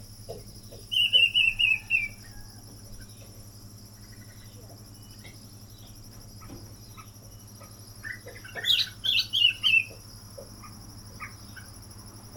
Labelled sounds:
Little Bronze Cuckoo (Chrysococcyx minutillus)
- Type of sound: call, song
- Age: adult
- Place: Ranau District (near Kundasang), Bahagian Pantai Barat, Sabah, Malaysia
- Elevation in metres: 1400
- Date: 2020-04-24 10:00